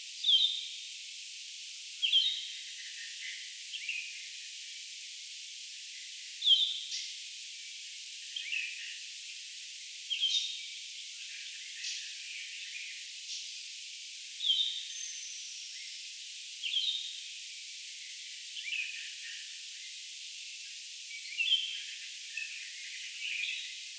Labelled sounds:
Slender-billed Starling (Onychognathus tenuirostris)
- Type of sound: call